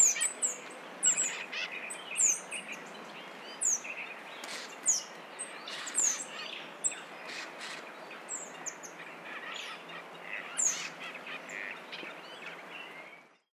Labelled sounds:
Brassy-breasted Tanager (Tangara desmaresti)